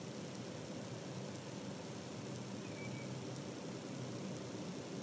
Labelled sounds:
Common Redshank (Tringa totanus)
- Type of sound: nocturnal flight call
- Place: Home, Highland Council, Scotland, United Kingdom
- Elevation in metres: 70
- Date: 2020-04-28 01:00
- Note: Single call not repeated